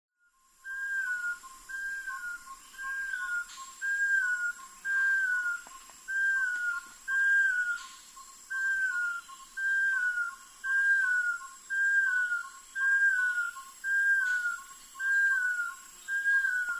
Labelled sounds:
Barred Long-tailed Cuckoo (Cercococcyx montanus)